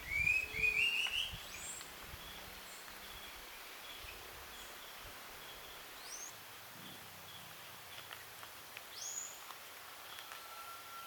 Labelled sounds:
Red-billed Scythebill (Campylorhamphus trochilirostris)
- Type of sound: call